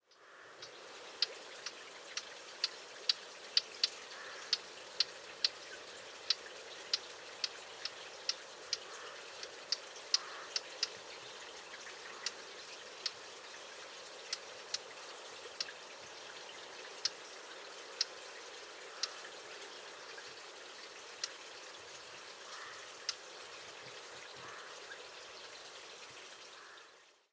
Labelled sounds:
Eurasian Blackcap (Sylvia atricapilla)
- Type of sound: call
- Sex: female
- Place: Ireland (near Saint Leonard's), Waterford, County Waterford, Ireland
- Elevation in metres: 40
- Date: 2021-09-05 16:00